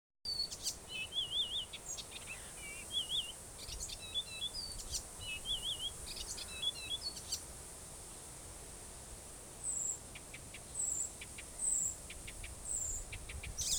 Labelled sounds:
Icterine Warbler (Hippolais icterina)
- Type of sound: song
- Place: Öckerö, Öckerö Municipality, Västra Götalands län, Sweden
- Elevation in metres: 0
- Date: 2019-06-30 19:30